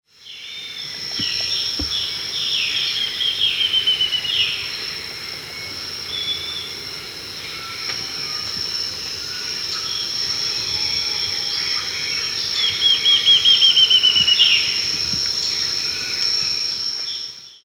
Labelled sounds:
Duida Woodcreeper (Lepidocolaptes duidae)
- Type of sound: song
- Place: Napo: El Para, E of Archidona, Ecuador
- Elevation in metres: 750
- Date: 2000-02-28 08:20